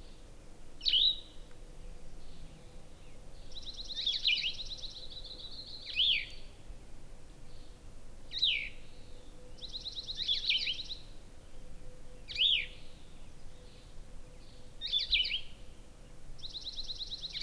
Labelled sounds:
Cassin's Vireo (Vireo cassinii)
- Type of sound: song